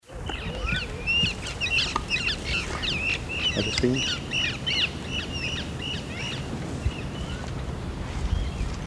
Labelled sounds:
Song Parrot (Geoffroyus heteroclitus)
- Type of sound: flight call
- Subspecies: heteroclitus
- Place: 2 km N Gizo, Ghizo, Western Province, Solomon Islands
- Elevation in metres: 43
- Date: 2006-12-18 11:30
- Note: Tape ref. A 41-42